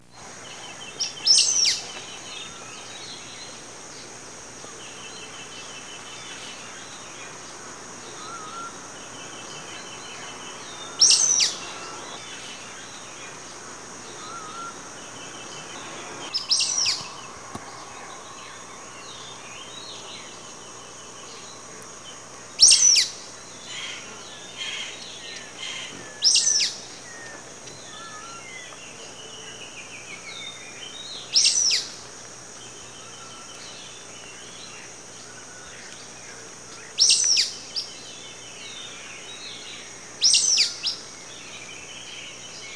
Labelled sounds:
Sulphur-bellied Flycatcher (Myiodynastes luteiventris)
- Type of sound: call
- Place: El Salto area, San Luis Potosí, Mexico
- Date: 2000-06-07 07:00
- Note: ID certainty 100%. (Archiv. tape 104 side B track 39 seq. A)